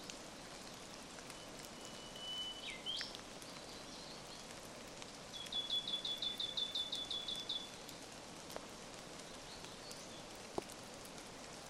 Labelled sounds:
Green-backed Tit (Parus monticolus)
- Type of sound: song